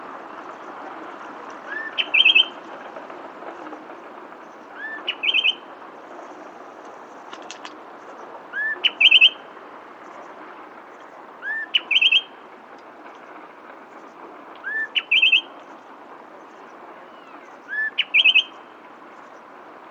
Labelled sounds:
Bar-winged Wood Wren (Henicorhina leucoptera)
- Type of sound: song
- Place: Chinapintza, Cordillera del Condor, Zamora-Chinchipe, Ecuador
- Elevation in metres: 1700
- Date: 2013-08-30 10:00
- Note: In stunted forest on a ridge above Reina del Cisne. Gave five different calls/songs within about 10-15 minutes that we watched it. Same as XC174999 a few minutes later